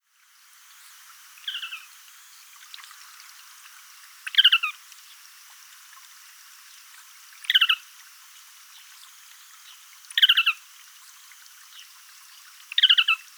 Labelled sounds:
Magellanic Tapaculo (Scytalopus magellanicus)
- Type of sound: song
- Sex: female, male
- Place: Av. Los Condores, Farrellones, Chile
- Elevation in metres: 2600
- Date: 2018-01-29 20:00
- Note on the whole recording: The bird sang these calls calmly, meanwhile is moving over the rocks, in the back is possible to listen a calmy response of these calls. I suppose that this something like a chorus between them